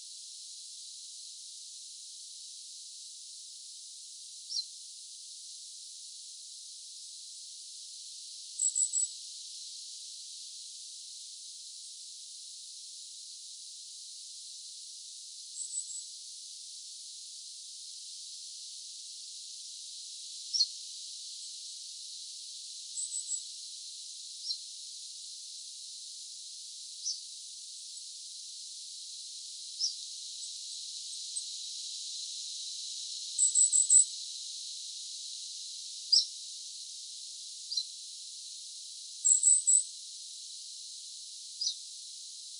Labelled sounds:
Goldcrest (Regulus regulus)
- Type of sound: call